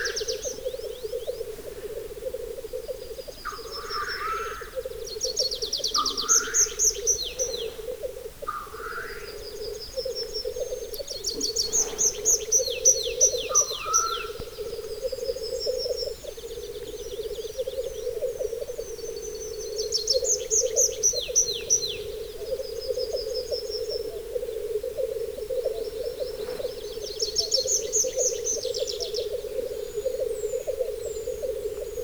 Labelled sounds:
Tree Pipit (Anthus trivialis)
- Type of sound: song